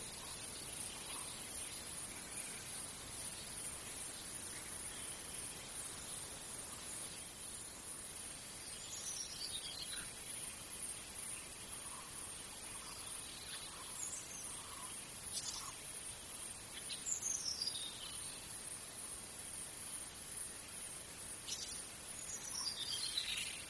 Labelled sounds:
Fulvous-chested Jungle Flycatcher (Cyornis olivaceus)
- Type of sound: song